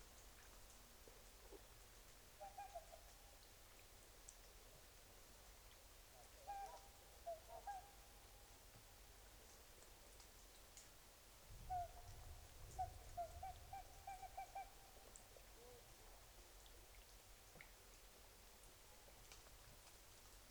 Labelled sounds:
Whooper Swan (Cygnus cygnus)
- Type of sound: call